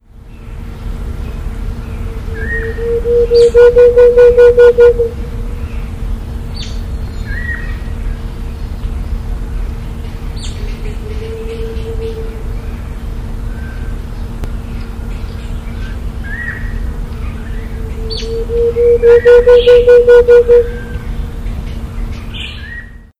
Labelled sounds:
Variegated Antpitta (Grallaria varia)
- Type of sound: song
- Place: Serra da Cantareira State Park. São Paulo, Brazil
- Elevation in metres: 800
- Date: 2004-10-30 09:00